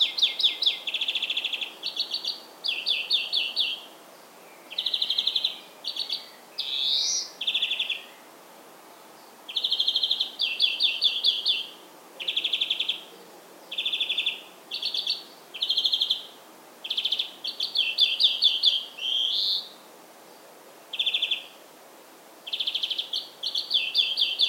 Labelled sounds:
European Greenfinch (Chloris chloris)
- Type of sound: song